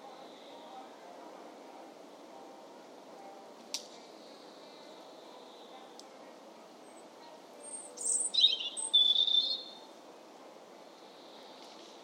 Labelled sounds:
European Robin (Erithacus rubecula)
- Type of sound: song